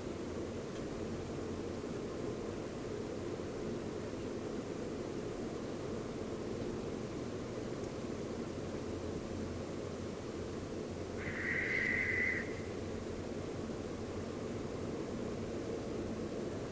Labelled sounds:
Western Barn Owl (Tyto alba)
- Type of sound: call